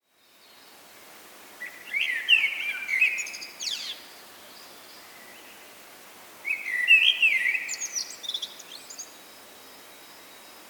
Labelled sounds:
Common Blackbird (Turdus merula)
- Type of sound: song
- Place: Genova, Città Metropolitana di Genova, Liguria, Italy
- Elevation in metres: 120
- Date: 2021-04-14 06:00